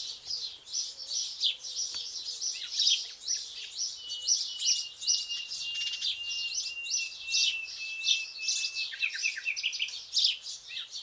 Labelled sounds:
House Sparrow (Passer domesticus)